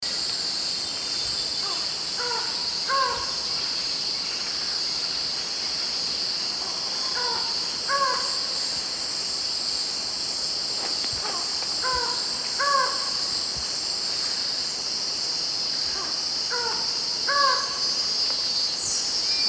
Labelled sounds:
Lined Forest Falcon (Micrastur gilvicollis)
- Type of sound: call
- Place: Rio Javarí, AM. Reserva Natural Palmarí, Brazil
- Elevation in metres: 80
- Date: 2020-09-23 07:00